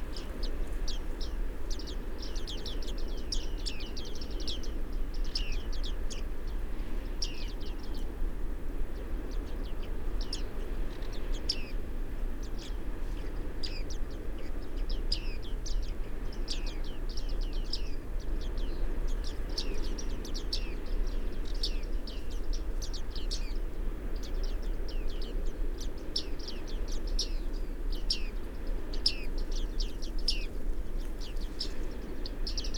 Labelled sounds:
Bearded Reedling (Panurus biarmicus)
- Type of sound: call